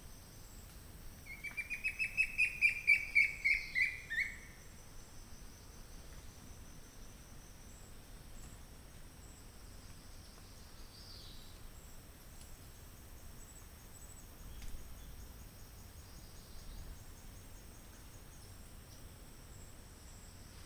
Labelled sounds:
Cocoa Woodcreeper (Xiphorhynchus susurrans)
- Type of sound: song